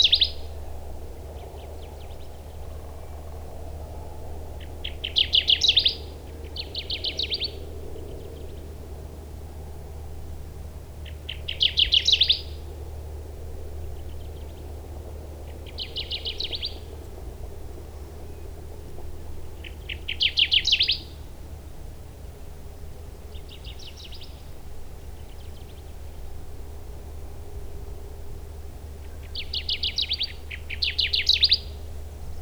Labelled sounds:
Kirtland's Warbler (Setophaga kirtlandii)
- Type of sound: song